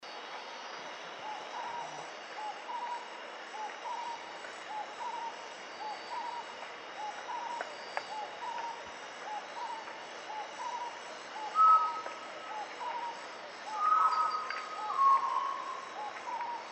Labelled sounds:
Starred Wood Quail (Odontophorus stellatus)
- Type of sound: duet
- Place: Parque Estadual Chandless, Santa Rosa do Purus, Acre, Brazil
- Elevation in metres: 265
- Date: 2008-08-04 18:52